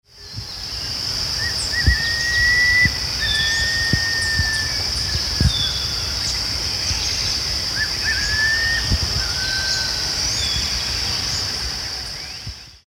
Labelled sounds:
Western Striolated Puffbird (Nystalus obamai)
- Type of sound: song
- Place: Napo: 3 km NW Guagua Sumaco, Ecuador
- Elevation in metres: 1260